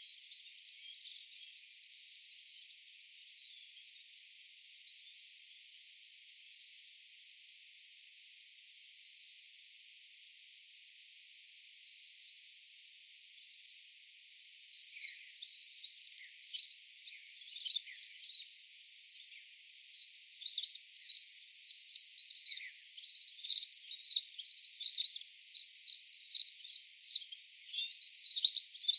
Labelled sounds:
Red-fronted Serin (Serinus pusillus)